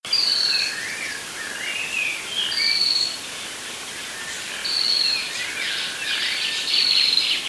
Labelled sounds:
Bar-throated Apalis (Apalis thoracica)
- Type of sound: call
- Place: Chervemba-area_unspecified_meters, Ndundulu Forest, Udzungwa Mts, Tanzania
- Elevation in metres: 2130
- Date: 1991-09-06 06:44
- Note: Possible not very typical - somehow it seems faster